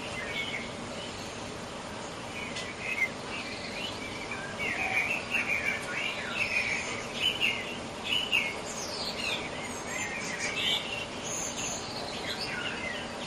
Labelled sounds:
Song Thrush (Turdus philomelos)
- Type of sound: song